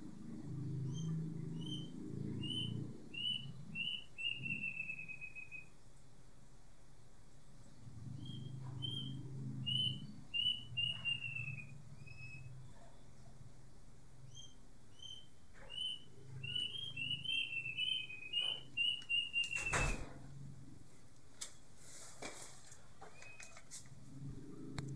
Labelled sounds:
Plaintive Cuckoo (Cacomantis merulinus)
- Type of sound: song